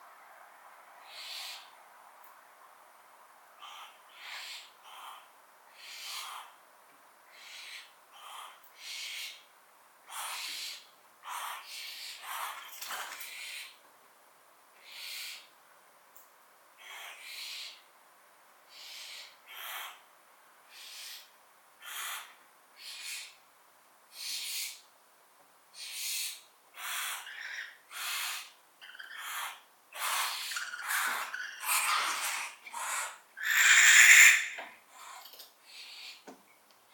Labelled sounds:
Western Barn Owl (Tyto alba)
- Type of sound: begging call, hatchling or nestling
- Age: nestling
- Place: Kreisfreie Stadt Köln (near Köln), Köln, Nordrhein-Westfalen, Germany
- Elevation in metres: 50
- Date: 2021-07-24 23:30
- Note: probable two chicks in box, call by adult owl at the end recorded with audiomoth, noise reduction in audacity location not precise for obvious reasons